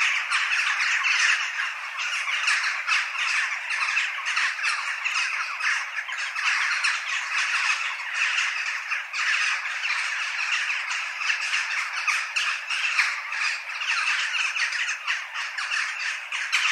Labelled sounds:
Western Jackdaw (Coloeus monedula)
- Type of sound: call